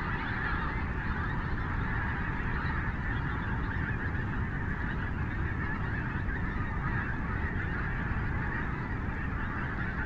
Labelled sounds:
Pink-footed Goose (Anser brachyrhynchus)